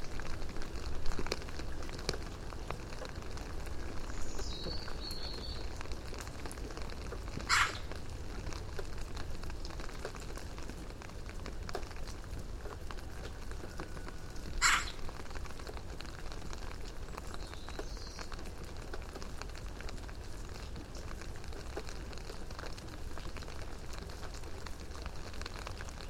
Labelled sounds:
Eurasian Magpie (Pica pica)